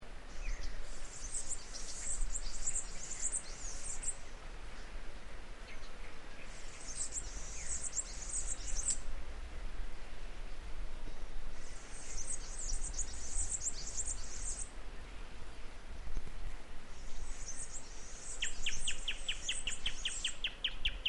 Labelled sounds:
Bananaquit (Coereba flaveola)
- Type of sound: song
- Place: Chaparri Lodge, Lambayeque, Peru
- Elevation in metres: 440
- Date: 2011-05-09 12:19
- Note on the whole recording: Brief wind noise